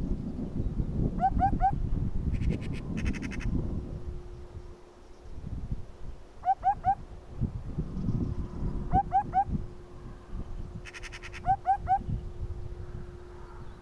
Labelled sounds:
Eurasian Hoopoe (Upupa epops)
- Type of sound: call